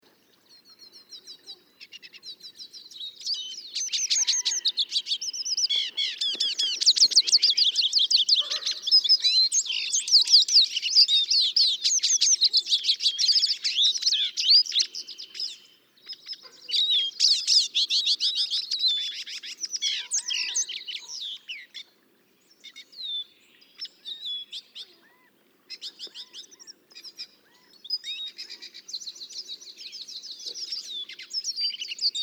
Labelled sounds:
Lesser Goldfinch (Spinus psaltria)
- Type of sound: call, song
- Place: Sand Creek Rd, Colusa County, California, United States
- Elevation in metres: 170
- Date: 2017-04-14 07:29